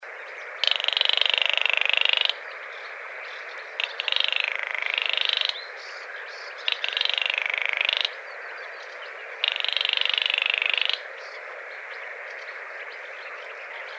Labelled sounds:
Baillon's Crake (Zapornia pusilla)
- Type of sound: song
- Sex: male
- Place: Skoszewo, Powiat kamieński, Zachodniopomorskie, Poland
- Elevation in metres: 20
- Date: 2022-06-12 00:30
- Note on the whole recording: indicative location